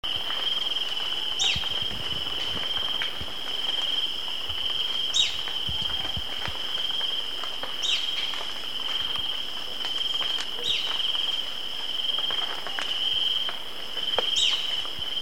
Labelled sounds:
Yellow-throated Spadebill (Platyrinchus flavigularis)
- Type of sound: call
- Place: near Alto Dorado, Rio San Francisco drainage, Cajamarca, Peru
- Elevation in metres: 1550
- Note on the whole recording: sore for series of calls